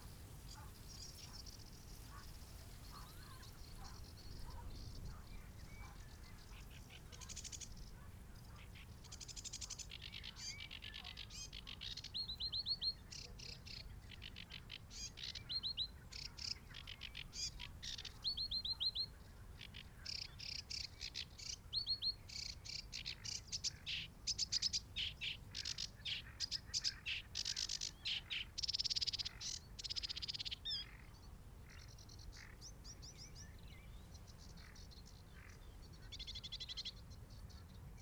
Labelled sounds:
Sedge Warbler (Acrocephalus schoenobaenus)
- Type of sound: song